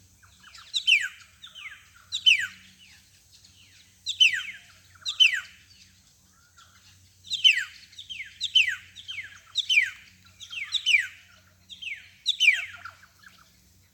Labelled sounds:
Australasian Figbird (Sphecotheres vieilloti)
- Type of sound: song
- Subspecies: ashbyi
- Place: East Point, Darwin Municipality, Northern Territory, Australia
- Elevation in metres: 20
- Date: 2021-10-27 07:37